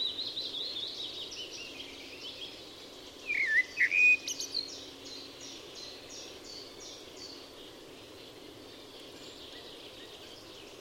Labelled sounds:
Common Blackbird (Turdus merula)
- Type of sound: song